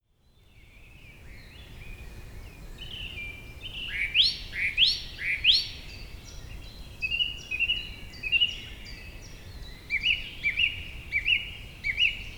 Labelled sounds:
Song Thrush (Turdus philomelos)
- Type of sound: song
- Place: Naturpark Stromberg-Heuchelberg, Baden-Württemberg, Germany
- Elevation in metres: 300
- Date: 2018-04-28 18:51
- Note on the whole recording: Perched high up on a tree. Deciduous forest close to a patch of coniferous forest. Part 1 of 2 (XC412898)